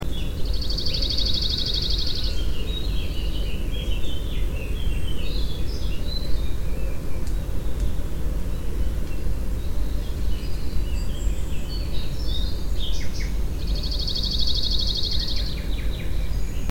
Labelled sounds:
Cirl Bunting (Emberiza cirlus)
- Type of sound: song
- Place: Pouzols, Hérault, Languedoc-Roussillon, France
- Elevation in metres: 40
- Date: 2013-05-20 08:00
- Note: a bit far away, parabole telinga and Tascam DR 05